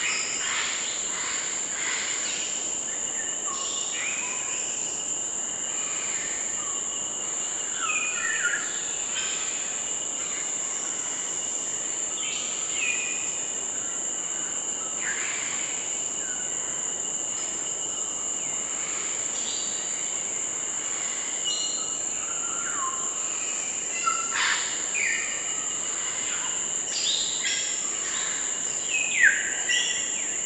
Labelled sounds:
Grey Parrot (Psittacus erithacus)
- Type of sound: call